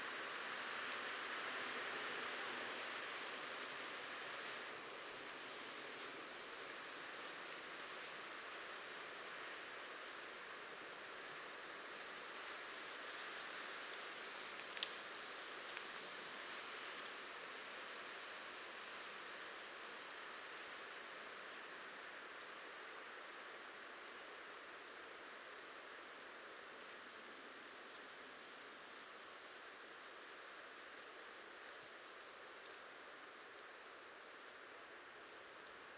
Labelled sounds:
Goldcrest (Regulus regulus)
- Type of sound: call
- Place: Gambaiseuil, Yvelines, Île-de-France, France
- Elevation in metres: 150
- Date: 2023-01-01 09:00